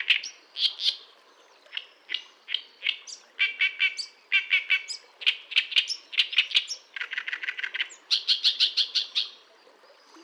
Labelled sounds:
Oriental Reed Warbler (Acrocephalus orientalis)
- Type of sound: song